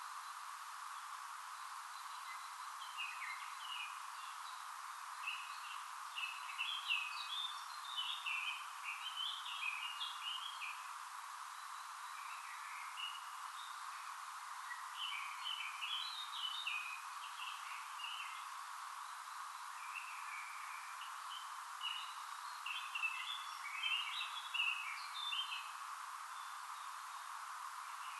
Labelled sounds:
Eurasian Blackcap (Sylvia atricapilla)
- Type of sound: song